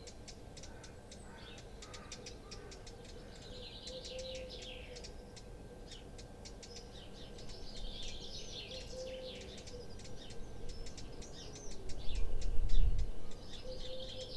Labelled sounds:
Eurasian Wren (Troglodytes troglodytes)